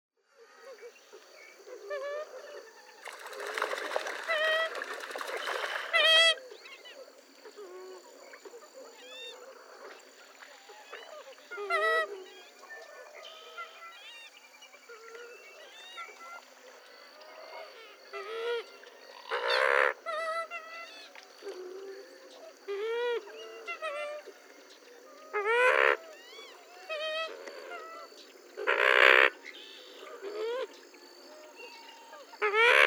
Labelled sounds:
American Coot (Fulica americana)
- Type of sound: call
- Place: Orlando Wetlands, Christmas, Orange County, Florida, United States
- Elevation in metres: 0
- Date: 2013-11-10 08:49
- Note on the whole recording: a few calling nearby in marsh